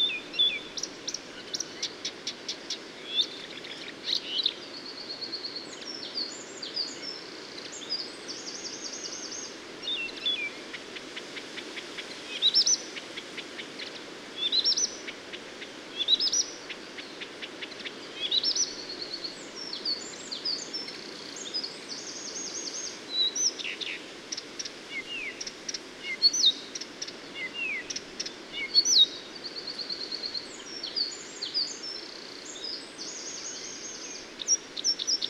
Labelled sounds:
Blyth's Reed Warbler (Acrocephalus dumetorum)
- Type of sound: song